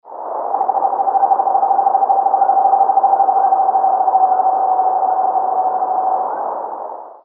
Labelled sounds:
Black-capped Screech Owl (Megascops atricapilla)
- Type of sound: song
- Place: PN Iguazu, Misiones, Argentina
- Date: 1990-08-24